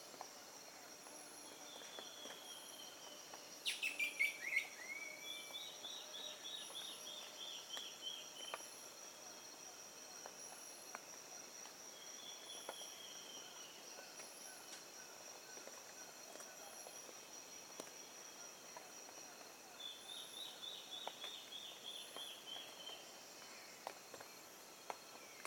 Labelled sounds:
Elegant Woodcreeper (Xiphorhynchus elegans)
- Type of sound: call
- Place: Floresta Estadual do Antimary - Sena Madureira, Acre, Brazil
- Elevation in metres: 200
- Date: 2017-03-15 08:35